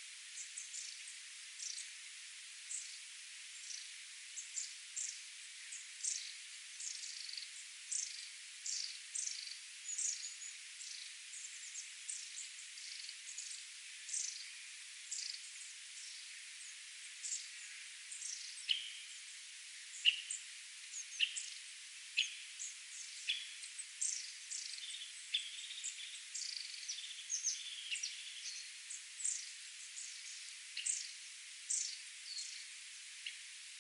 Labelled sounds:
Long-tailed Tit (Aegithalos caudatus)